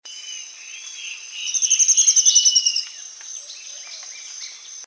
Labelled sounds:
Rufous-backed Stipplethroat (Epinecrophylla haematonota)
- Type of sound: song
- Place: Loreto: right (w) bank Río Morona, ca. 54 km NNW of mouth of river, Peru
- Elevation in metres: 160
- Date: 2001-07-08 06:30
- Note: Natural song from an unseen bird that was part of a mixed flock in understory of varillal forest. One specimen from this locality suggests that this population is intermediate in plumage between E. haematonota and E. fjeldsaai